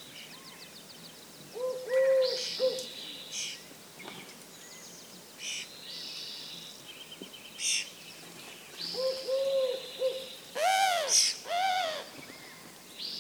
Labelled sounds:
Eurasian Collared Dove (Streptopelia decaocto)
- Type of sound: call